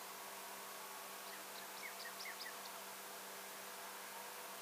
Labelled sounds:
Common Shelduck (Tadorna tadorna)
- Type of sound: nocturnal flight call
- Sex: male
- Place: Rochefort, Charente-Maritime, Nouvelle-Aquitaine, France
- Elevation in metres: 10
- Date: 2022-11-19 02:30